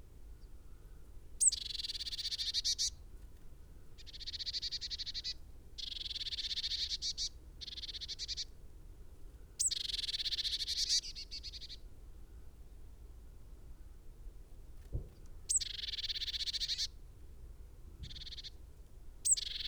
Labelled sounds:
Eurasian Blue Tit (Cyanistes caeruleus)
- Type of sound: call